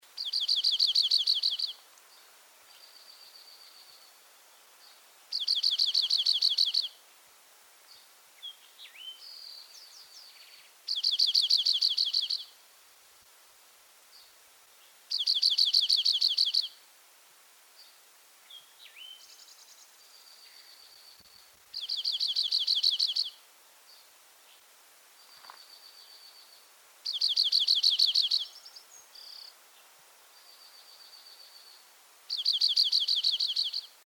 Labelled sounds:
Dark-eyed Junco (Junco hyemalis)
- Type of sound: song
- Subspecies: thurberi
- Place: Schulman Grove, White Mountains, Inyo, California, United States
- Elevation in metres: 3100
- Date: 2000-05-22